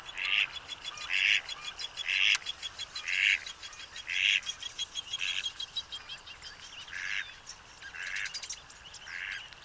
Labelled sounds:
Mexican Duck (Anas diazi)
- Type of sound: call
- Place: Toluca de Lerdo, Toluca, Estado de México, Mexico
- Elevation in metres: 2700
- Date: 2020-10-29 08:30